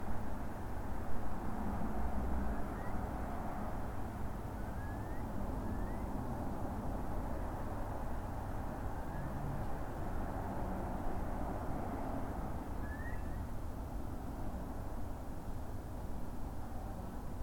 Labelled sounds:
Eurasian Curlew (Numenius arquata)
- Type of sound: flight call, nocturnal flight call
- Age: adult
- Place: Great Britain (near Skelmanthorpe), West Yorkshire, England, United Kingdom
- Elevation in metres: 160
- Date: 2021-04-01 20:39
- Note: Unmodified recording with traffic noise using a Tascam DR-05x